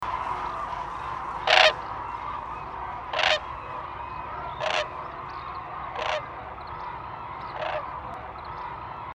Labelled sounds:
White-naped Crane (Antigone vipio)
- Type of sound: call
- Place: Arasaki Crane Center, Kagoshima Prefecture, Japan
- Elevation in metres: 0
- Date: 2013-12-21 08:10
- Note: natural vocalizations; calls from a single bird flying over. These calls were on the low-pitched end of what I heard from this species, perhaps a male bird?